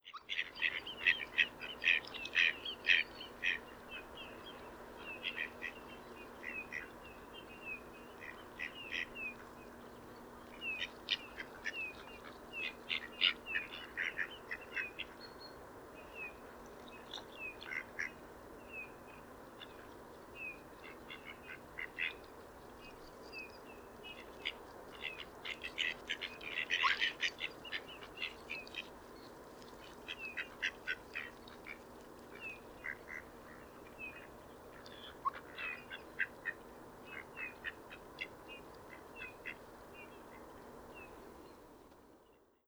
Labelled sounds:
Mallard (Anas platyrhynchos)
- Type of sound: call
- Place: Vindbron (near Uppsala), Uppsala, Uppsala län, Sweden
- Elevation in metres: 0
- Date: 2023-01-01 09:00